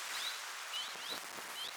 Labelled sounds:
Common Rosefinch (Carpodacus erythrinus)
- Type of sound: call
- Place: Ulaanbaatar, Khan-Uul, Ulaanbaatar, Mongolia
- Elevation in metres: 2000
- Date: 2022-08-25 12:00